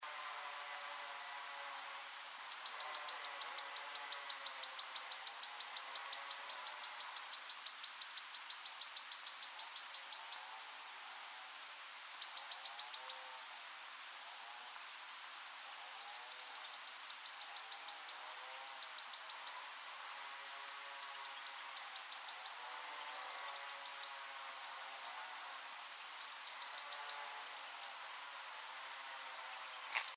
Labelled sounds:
Northern Tufted Flycatcher (Mitrephanes phaeocercus)
- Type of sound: call
- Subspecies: berlepschi
- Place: 20km NNE Pedro Vicente Maldonado, Imbabura, Ecuador
- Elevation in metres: 500
- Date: 1997-07-14 15:20